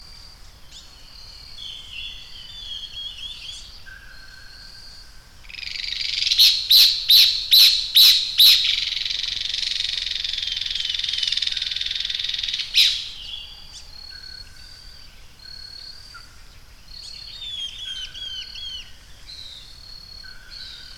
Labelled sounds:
Pale-browed Treehunter (Cichlocolaptes leucophrus)
- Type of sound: song
- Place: Ubatuba - Folha Seca road, Sao Paulo, Brazil
- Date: 2004-07-23 10:45
- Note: ID certainty 100%. (Archiv. tape 322 side B track 2 seq. B)